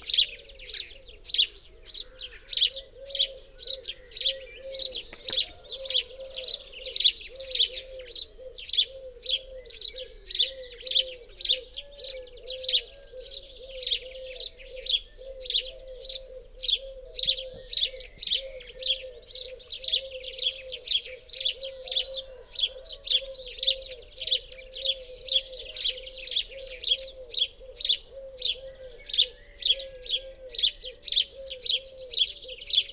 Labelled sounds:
House Sparrow (Passer domesticus)
- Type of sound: call